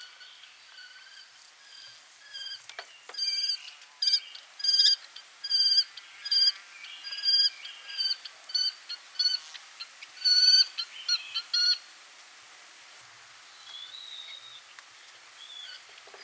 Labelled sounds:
Common Kestrel (Falco tinnunculus)
- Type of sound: call
- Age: juvenile
- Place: Chassey, Côte-d'Or, Bourgogne-Franche-Comté, France
- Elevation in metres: 320
- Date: 2023-07-08 20:30
- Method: in the hand